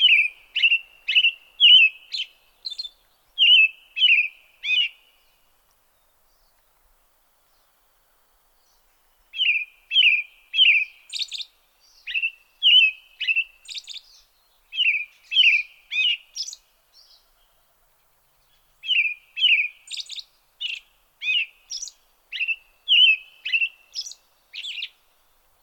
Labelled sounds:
American Robin (Turdus migratorius)
- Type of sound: song